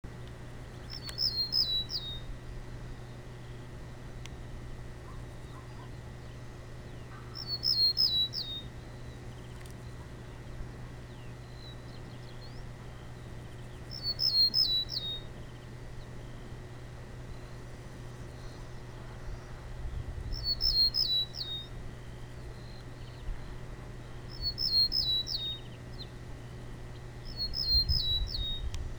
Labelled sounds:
Ortolan Bunting (Emberiza hortulana)
- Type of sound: song
- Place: Donske, Ukraine
- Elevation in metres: 280
- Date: 2018-06-24 09:30